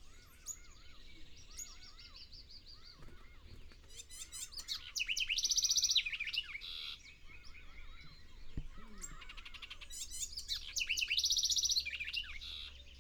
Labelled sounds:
House Wren (Troglodytes aedon)